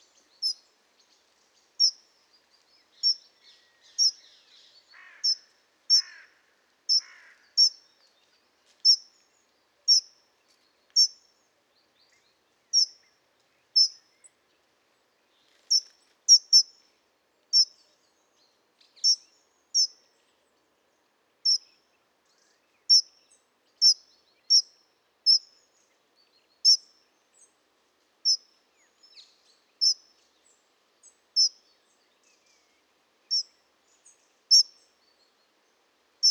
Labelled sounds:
Dunnock (Prunella modularis)
- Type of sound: call
- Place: Ville-d'Avray, Hauts-de-Seine, Île-de-France, France
- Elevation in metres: 130
- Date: 2020-11-14 07:30